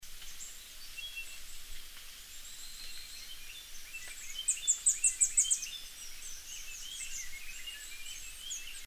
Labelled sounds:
Red-faced Spinetail (Cranioleuca erythrops)
- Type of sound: song
- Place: Amagusa Reserve Pichincha, Ecuador
- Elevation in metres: 1300
- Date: 2023-11-17 14:18